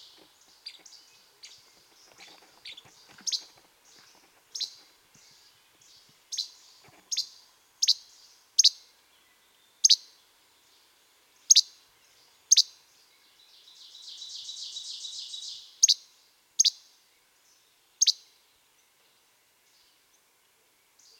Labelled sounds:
Least Flycatcher (Empidonax minimus)